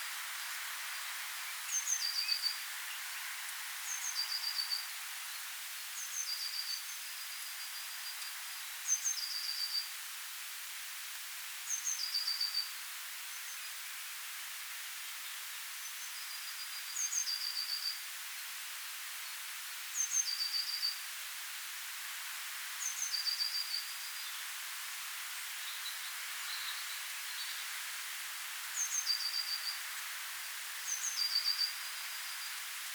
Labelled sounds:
Eurasian Blue Tit (Cyanistes caeruleus)
- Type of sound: song